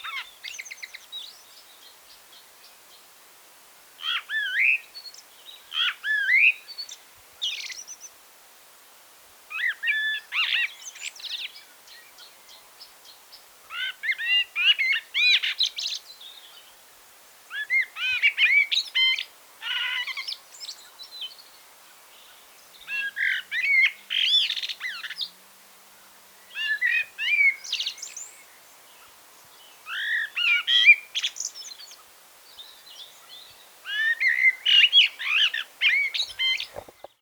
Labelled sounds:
Common Blackbird (Turdus merula)
- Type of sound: song